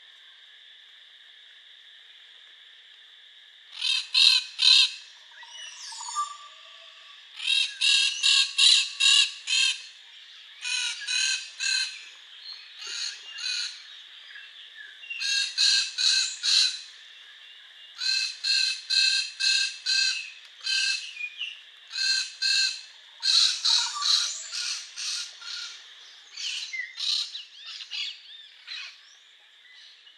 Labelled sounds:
Peach-fronted Parakeet (Eupsittula aurea)
- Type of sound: call